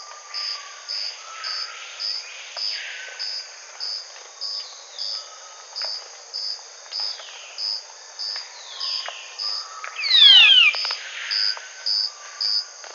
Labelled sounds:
Band-tailed Manakin (Pipra fasciicauda)